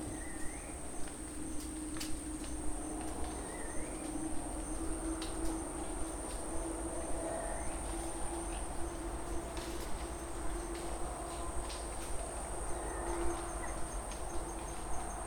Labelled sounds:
Clay-colored Thrush (Turdus grayi)
- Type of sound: call